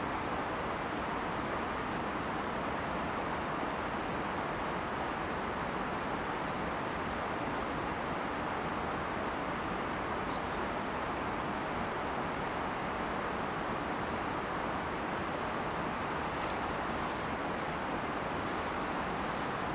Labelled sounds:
Goldcrest (Regulus regulus)
- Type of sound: call